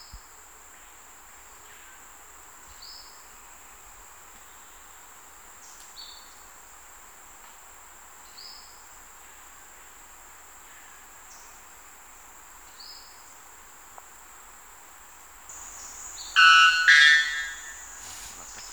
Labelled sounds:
White Bellbird (Procnias albus)
- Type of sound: song